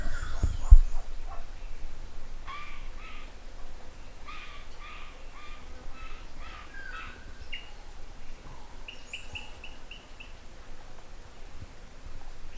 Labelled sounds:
MacGregor's Bowerbird (Amblyornis macgregoriae)
- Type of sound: song
- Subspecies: germana
- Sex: male
- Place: Madang Province, Papua New Guinea
- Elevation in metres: 2500
- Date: 2016-05-11 09:30
- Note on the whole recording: Local guides directed me to the active bower where this recording was made. The bower was somewhat in disarray but the male visited it three times during my recordings. One mimic is that of a small hunting dog which had barked the night before my visit to the bower